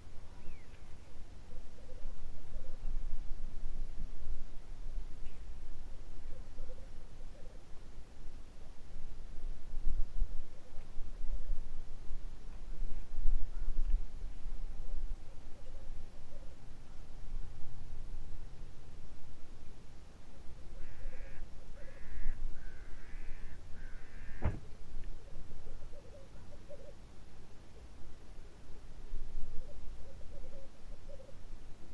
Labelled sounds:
Black Grouse (Lyrurus tetrix)